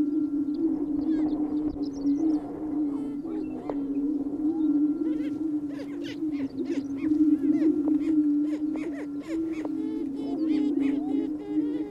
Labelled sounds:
Greater Prairie Chicken (Tympanuchus cupido)